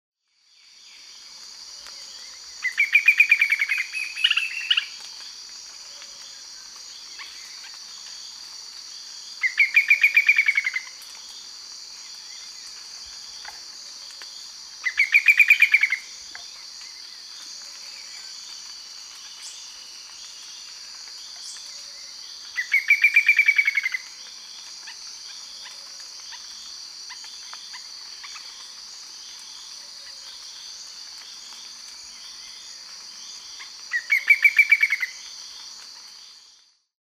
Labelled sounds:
Dusky Antbird (Cercomacroides tyrannina)
- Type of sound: call, song
- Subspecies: saturatior
- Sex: female, male
- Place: Saül, French Guiana
- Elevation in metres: 220
- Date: 2015-01-25 7:22
- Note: A couple, male singing. Calls of the female